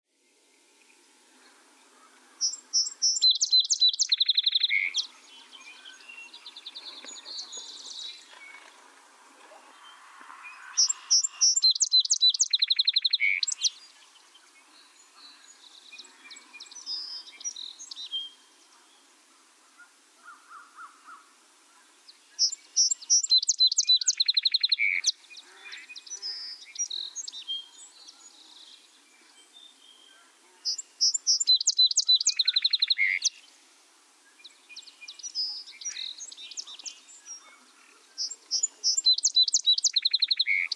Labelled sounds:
Song Sparrow (Melospiza melodia)
- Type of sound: song
- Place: Réserve nationale de faune du cap Tourmente, La Côte-de-Beaupré, Québec, Canada
- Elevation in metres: 0
- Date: 2012-04-07 11:16
- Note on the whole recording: Adults counter-singing